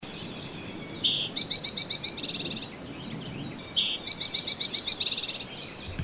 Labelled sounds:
Eastern Towhee (Pipilo erythrophthalmus)
- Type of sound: song
- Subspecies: erythrophthalmus
- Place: Seven Islands Wildlife Refuge, Knoxville, Tennessee, United States
- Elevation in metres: 75
- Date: 2010-05-30
- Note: interval shortened